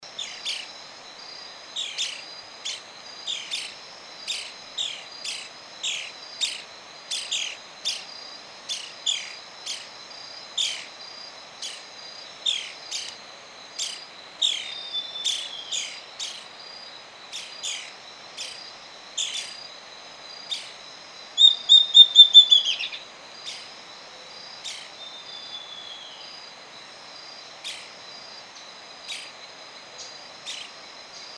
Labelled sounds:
Southern Chestnut-tailed Antbird (Sciaphylax hemimelaena)
- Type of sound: call
- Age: juvenile
- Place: Avispas, cerca de Villa Tunari, Chapare, Departamento de Cochabamba, Bolivia
- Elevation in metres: 380
- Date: 2000-02-19 06:30